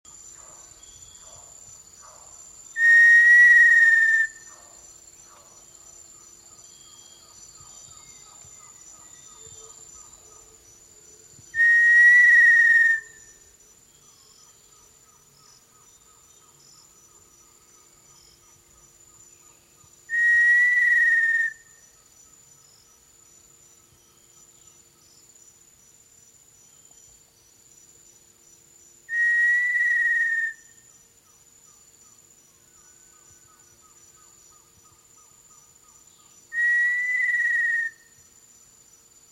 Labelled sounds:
Little Tinamou (Crypturellus soui)
- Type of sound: song
- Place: Allpahuayo-Mishana Reserve, Loreto, Peru
- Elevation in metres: 100
- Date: 2006-02-13